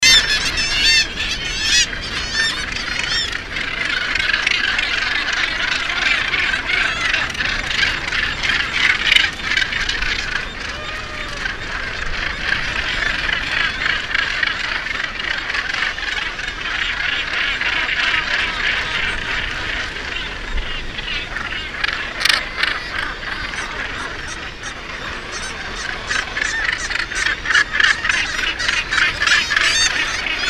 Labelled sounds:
Northern Gannet (Morus bassanus)
- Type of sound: call, flight call
- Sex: female, male
- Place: Bempton, East Riding of Yorkshire, England, United Kingdom
- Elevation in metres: 40
- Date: 2011-04-09 06:30
- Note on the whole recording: Gannet colony soundscape at RSPB Bempton Cliffs... parabolic ... only mainland breeding colony in England ... be grateful this hasn't got aroma vision